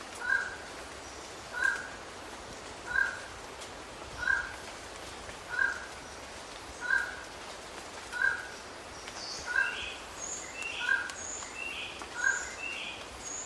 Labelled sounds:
Highland Tinamou (Nothocercus bonapartei)
- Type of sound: song